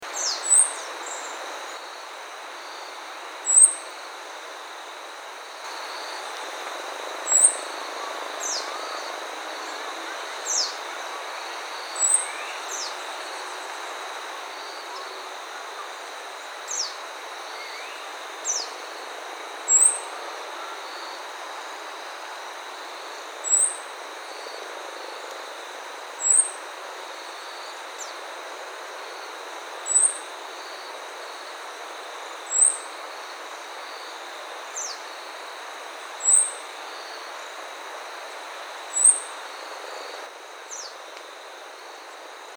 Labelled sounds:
Blood-breasted Flowerpecker (Dicaeum sanguinolentum)
- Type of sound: call
- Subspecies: sanguinolentum
- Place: Java, Cibodas NP, between the waterfall and Botanic Gardens, Indonesia
- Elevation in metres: 1300
- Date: 2012-11-06 06:17